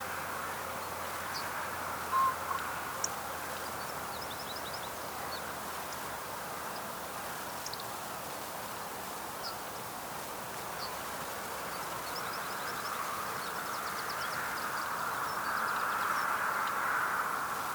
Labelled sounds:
Yellowhammer (Emberiza citrinella)
- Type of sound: call, flight call
- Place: Zwevegem, West-Vlaanderen, Vlaanderen, Belgium
- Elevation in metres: 60
- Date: 2016-03-18 10:00